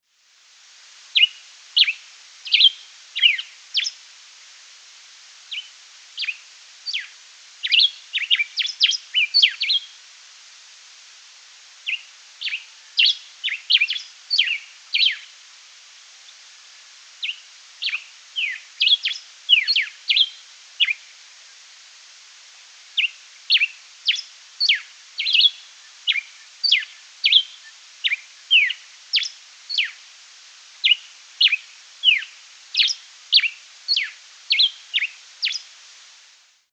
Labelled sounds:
Diuca Finch (Diuca diuca)
- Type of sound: song
- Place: Villa Pehuenia, Alumine, Neuquen, Argentina
- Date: 2005-01-23